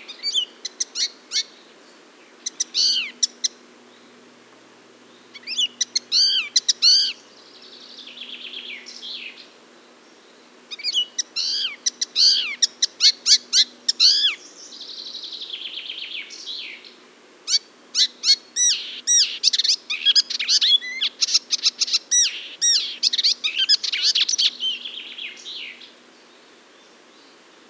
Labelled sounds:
Icterine Warbler (Hippolais icterina)
- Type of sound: song